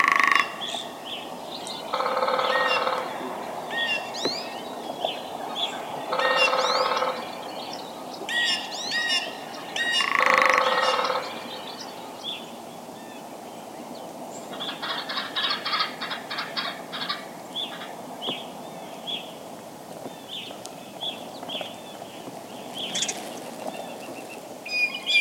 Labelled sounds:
Downy Woodpecker (Dryobates pubescens)
- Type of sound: call, displaying to females at least there were four birds, drumming
- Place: DeRuyter (near Georgetown), Madison County, New York, United States
- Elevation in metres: 500
- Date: 2019-03-09 09:00